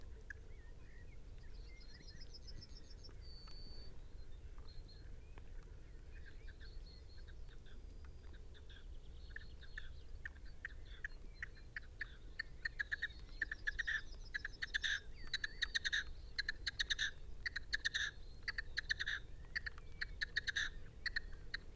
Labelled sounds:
Red-legged Partridge (Alectoris rufa)
- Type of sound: call
- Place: Ryedale District (near West Lutton), North Yorkshire, England, United Kingdom
- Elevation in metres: 100
- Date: 2018-04-03 05:47